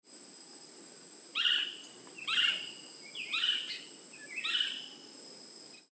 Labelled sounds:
Black-cheeked Woodpecker (Melanerpes pucherani)
- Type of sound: call
- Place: El Valle-Utría National Park Trail, Colombia
- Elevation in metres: 30
- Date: 2017-01-29 09:55